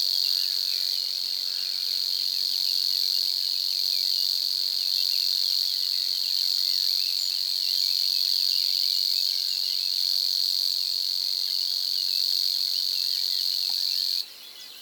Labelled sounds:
Savi's Warbler (Locustella luscinioides)